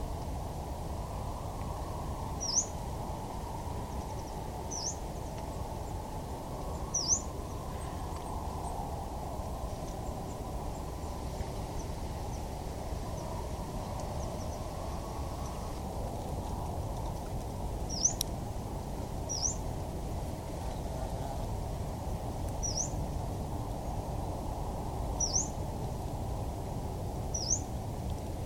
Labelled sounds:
Yellow-browed Warbler (Phylloscopus inornatus)
- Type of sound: call
- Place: Lauwersoog, Kustweg, Netherlands
- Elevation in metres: 0
- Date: 2021-10-16 10:00